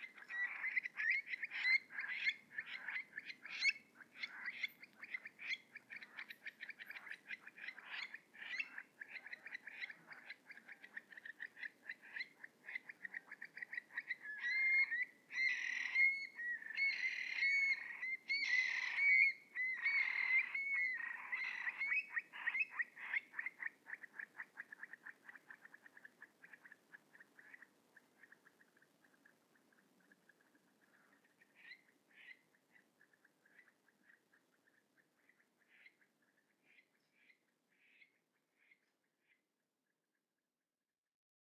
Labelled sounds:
Eurasian Stone-curlew (Burhinus oedicnemus)